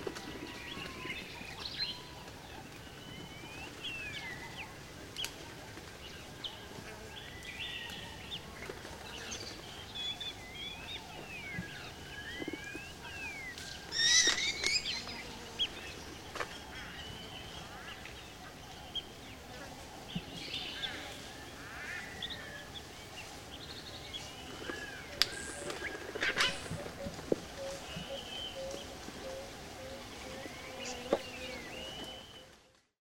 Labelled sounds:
White-crested Helmetshrike (Prionops plumatus)
- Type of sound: call